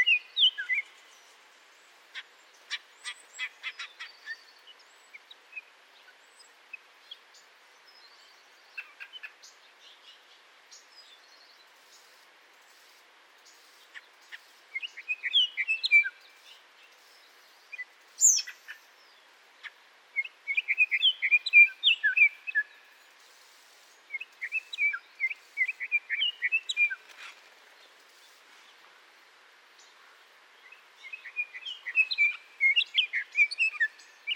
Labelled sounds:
Scott's Oriole (Icterus parisorum)
- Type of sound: subsong